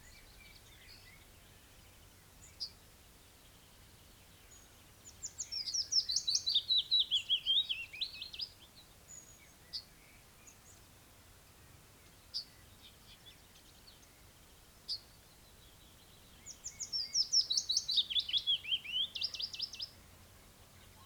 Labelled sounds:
Willow Warbler (Phylloscopus trochilus)
- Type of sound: song